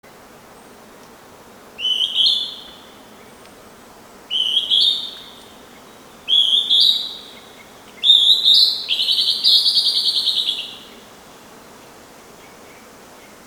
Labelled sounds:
Rufous Hawk-Cuckoo (Hierococcyx hyperythrus)
- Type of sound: song
- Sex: male
- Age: adult
- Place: Gorod Ussuriysk, Primorskiy kray, Russian Federation
- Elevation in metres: 260
- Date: 2015-06-20 10:00